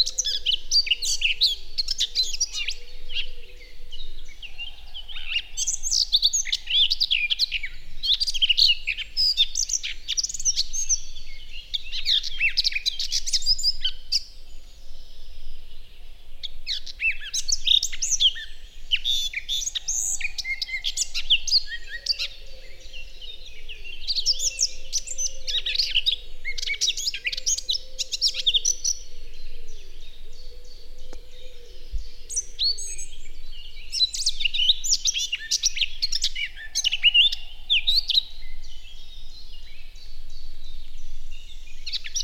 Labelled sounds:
Eurasian Blackcap (Sylvia atricapilla)
- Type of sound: song